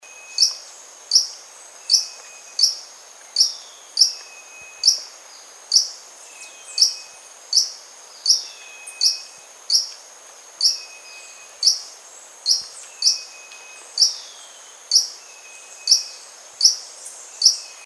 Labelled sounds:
Black-capped Pygmy Tyrant (Myiornis atricapillus)
- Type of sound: song
- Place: Rio Silanche, Pedro Vicente Maldonado, Pichincha, Ecuador
- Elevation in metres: 350
- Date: 2001-09-13 08:00